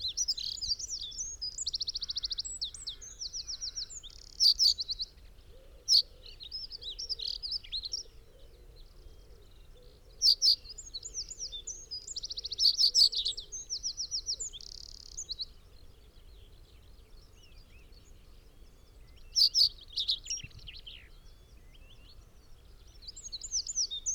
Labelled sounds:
Common Reed Bunting (Emberiza schoeniclus)
- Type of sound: song